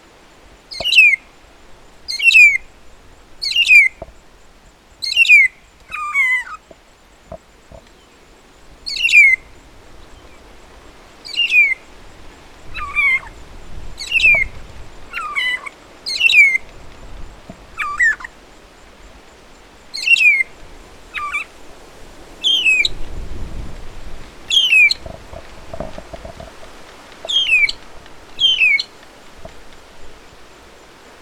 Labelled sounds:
Magpie Shrike (Urolestes melanoleucus)
- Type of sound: song